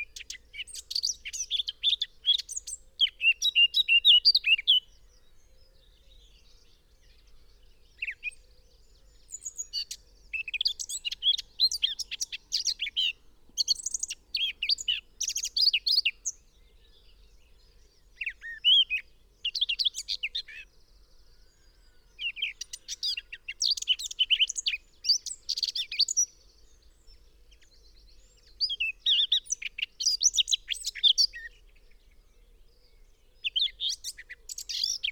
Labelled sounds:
Eurasian Blackcap (Sylvia atricapilla)
- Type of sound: song